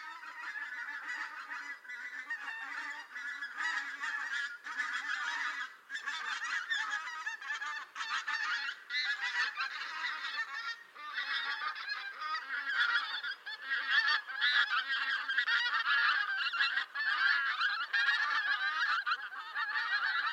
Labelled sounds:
Pink-footed Goose (Anser brachyrhynchus)
- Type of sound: nocturnal flight call